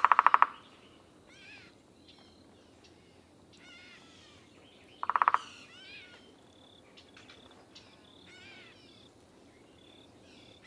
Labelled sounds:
Downy Woodpecker (Dryobates pubescens)
- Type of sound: drumming